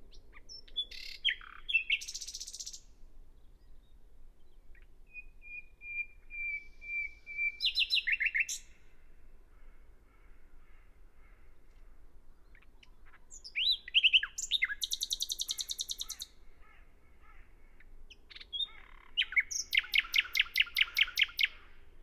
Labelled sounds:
Common Nightingale (Luscinia megarhynchos)
- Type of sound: song